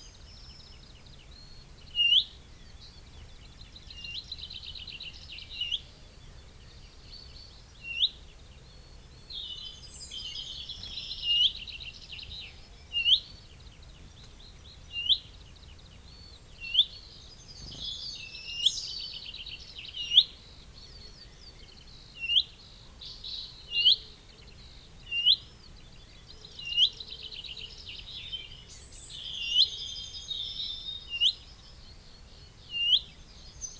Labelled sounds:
Willow Warbler (Phylloscopus trochilus)